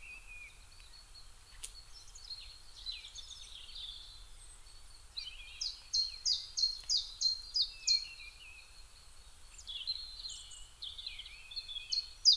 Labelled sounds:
Common Chiffchaff (Phylloscopus collybita)
- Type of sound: song